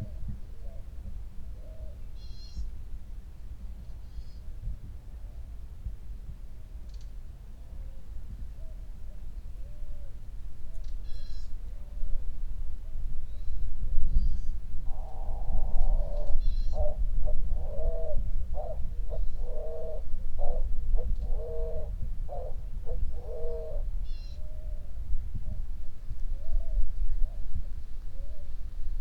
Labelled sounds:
Spot-winged Pigeon (Patagioenas maculosa)
- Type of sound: song